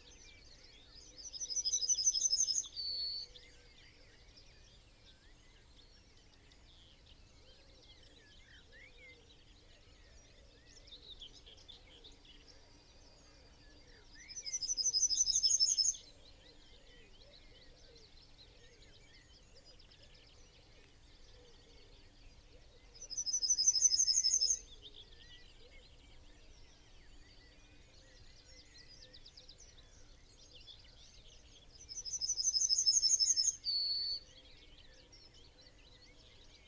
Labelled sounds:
Yellowhammer (Emberiza citrinella)